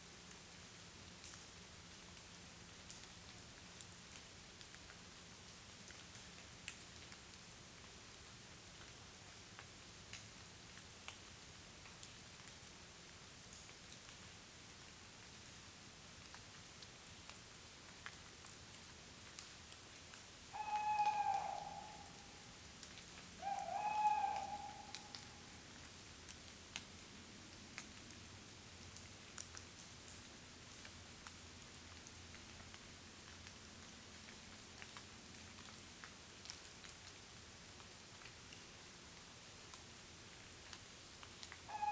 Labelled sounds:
Tawny Owl (Strix aluco)